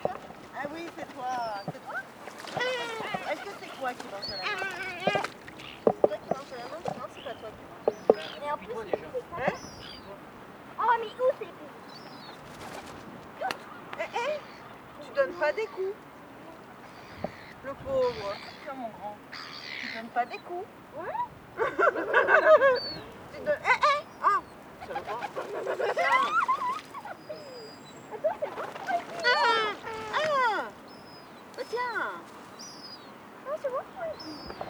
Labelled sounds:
Lesser Black-backed Gull (Larus fuscus)
- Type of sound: alarm call, call, flight call
- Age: adult, juvenile
- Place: Reykjavík, Capital Region, Iceland
- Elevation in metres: 40
- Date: 2018-08-17 07:30